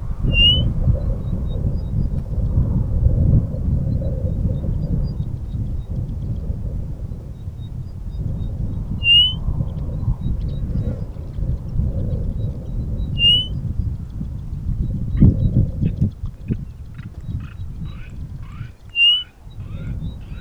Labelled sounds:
Cape Longclaw (Macronyx capensis)
- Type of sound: call